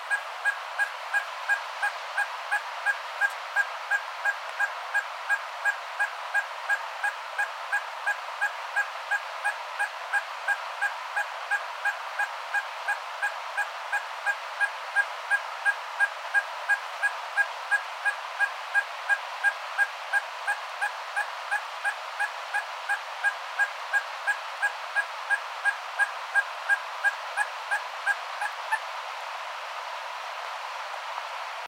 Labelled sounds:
Large-footed Tapaculo (Scytalopus macropus)
- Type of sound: song